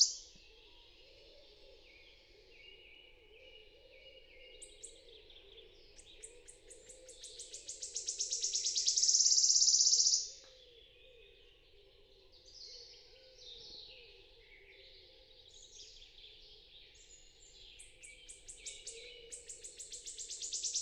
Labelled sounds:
Wood Warbler (Phylloscopus sibilatrix)
- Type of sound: song